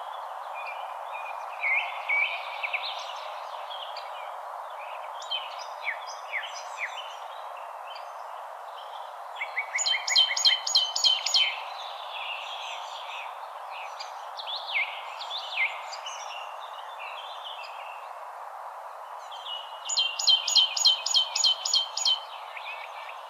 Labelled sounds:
Great Tit (Parus major)